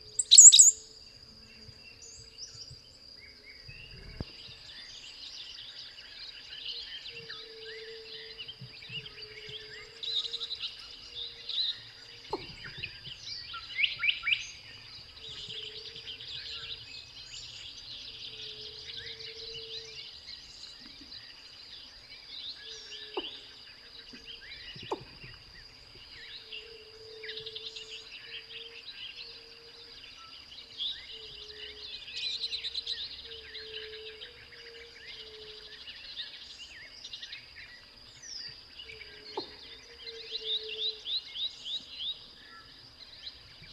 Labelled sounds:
Lesser Roadrunner (Geococcyx velox)
- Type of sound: call